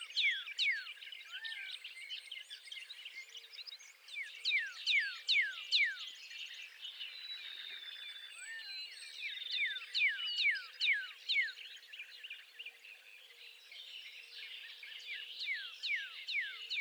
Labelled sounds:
Pyrrhuloxia (Cardinalis sinuatus)
- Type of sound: song